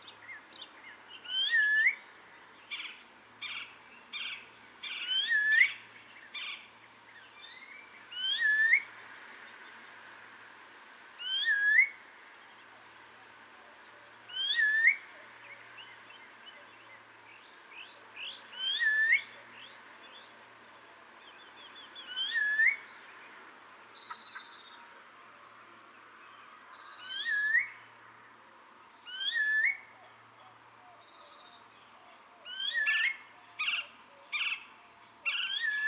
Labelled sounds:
Clay-colored Thrush (Turdus grayi)
- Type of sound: call